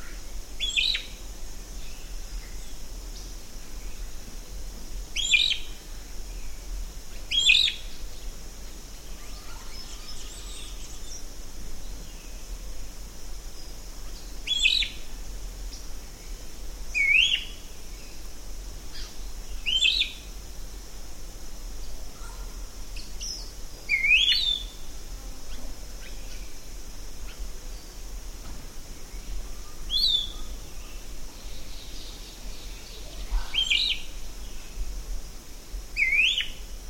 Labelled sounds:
Black-billed Thrush (Turdus ignobilis)
- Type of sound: call